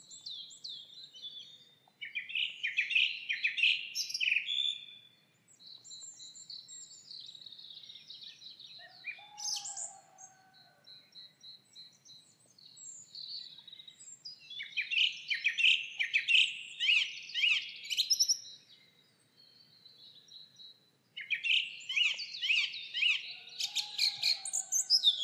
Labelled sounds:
Song Thrush (Turdus philomelos)
- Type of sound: song
- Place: Premsdorf (near Tauche), Brandenburg, Germany
- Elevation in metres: 70
- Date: 2022-04-30 05:06